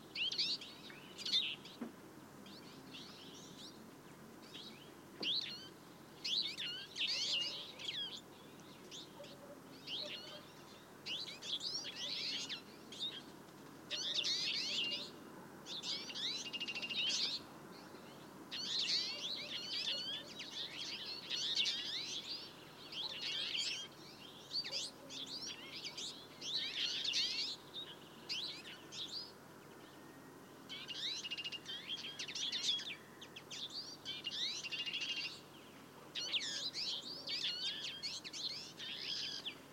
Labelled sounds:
Twite (Linaria flavirostris)
- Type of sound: Song
- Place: Straumsbukta SNI, Norway
- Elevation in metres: 20
- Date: 2012-05-06 18:00